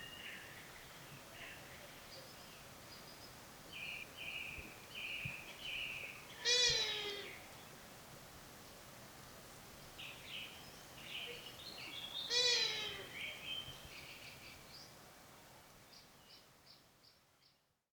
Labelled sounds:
Long-eared Owl (Asio otus)
- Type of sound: song